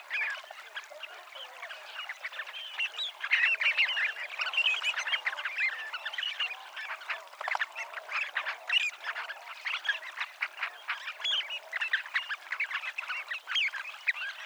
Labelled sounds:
Dunlin (Calidris alpina)
- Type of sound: call